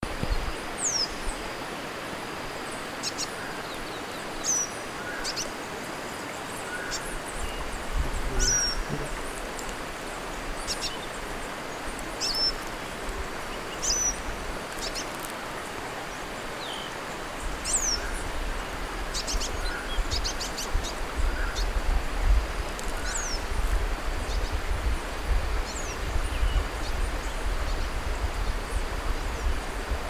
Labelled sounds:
Yellow-bellied Siskin (Spinus xanthogastrus)
- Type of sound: song
- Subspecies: xanthogastrus
- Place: Gachalá, Cundinamarca, Colombia
- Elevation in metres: 2100
- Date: 2018-05-05 15:12